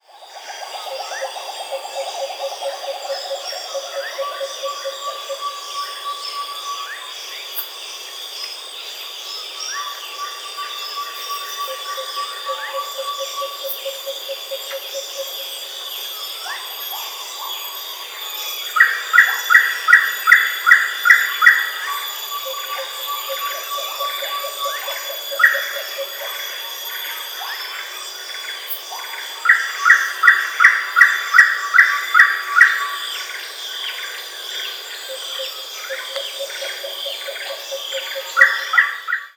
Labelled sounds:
Red-crowned Barbet (Psilopogon rafflesii)
- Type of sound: song
- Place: Samunsam Wildlife Sanctuary, Malaysia
- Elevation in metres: 30
- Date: 2018-07-01 08:30